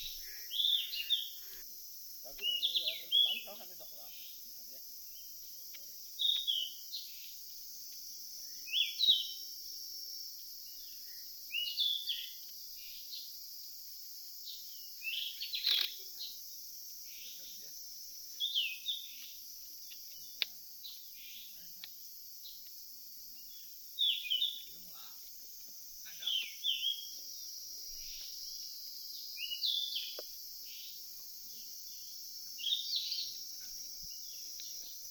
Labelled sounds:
Yellow-rumped Flycatcher (Ficedula zanthopygia)
- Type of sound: song